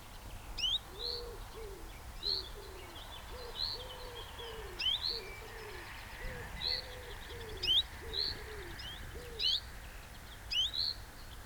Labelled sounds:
Common Chiffchaff (Phylloscopus collybita)